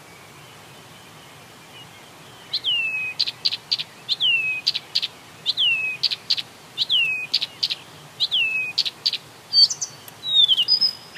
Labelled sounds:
Blyth's Reed Warbler (Acrocephalus dumetorum)
- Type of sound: song